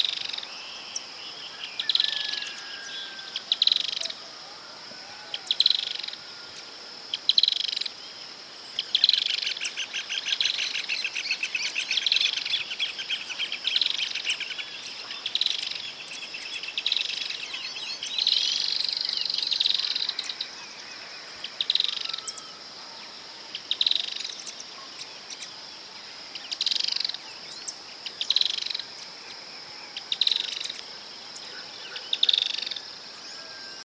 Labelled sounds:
Firewood-gatherer (Anumbius annumbi)
- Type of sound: song